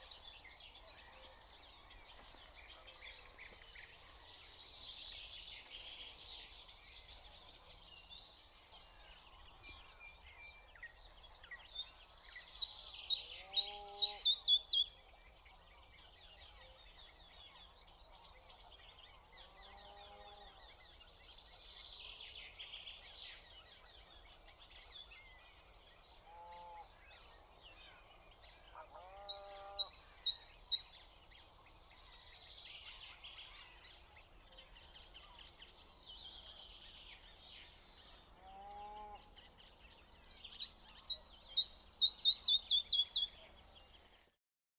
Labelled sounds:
Red-breasted Flycatcher (Ficedula parva)
- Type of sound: song